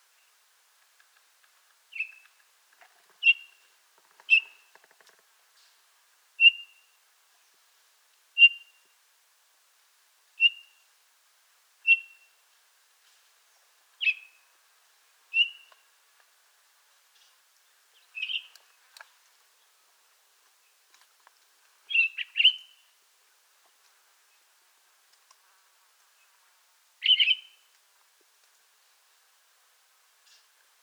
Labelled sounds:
Townsend's Solitaire (Myadestes townsendi)